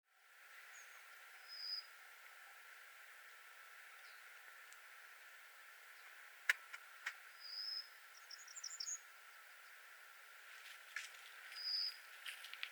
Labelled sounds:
Yellowhammer (Emberiza citrinella)
- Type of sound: song
- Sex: male
- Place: Gmina Radzanów (near Adamowo), mławski, mazowieckie, Poland
- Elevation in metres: 110
- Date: 2016-03-12 13:30
- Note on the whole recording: Same bird XC307015